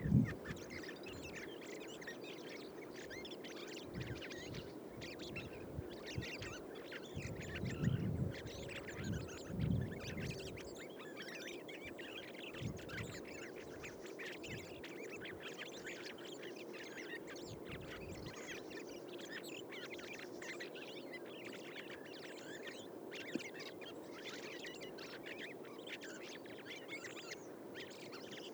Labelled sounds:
Fieldfare (Turdus pilaris)